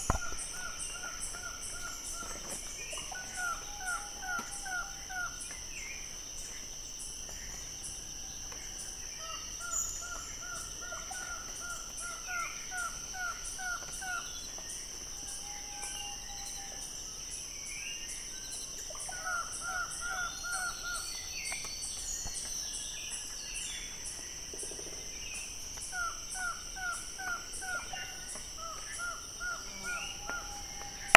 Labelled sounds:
White-shouldered Antshrike (Thamnophilus aethiops)
- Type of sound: song
- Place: Miazi, Zamora-Chinchipe, Ecuador
- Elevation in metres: 1000
- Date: 2015-02-19 08:00